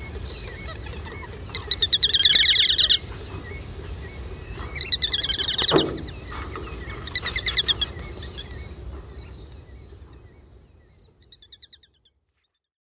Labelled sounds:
Black-bellied Whistling Duck (Dendrocygna autumnalis)
- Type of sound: call